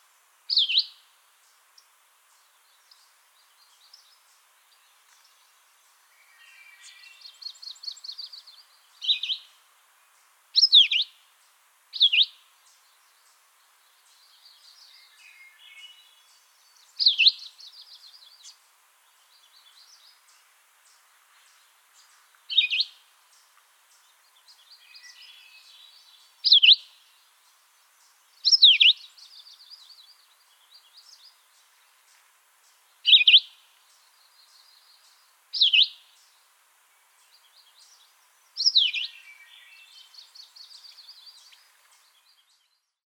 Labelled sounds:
Philadelphia Vireo (Vireo philadelphicus)
- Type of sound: song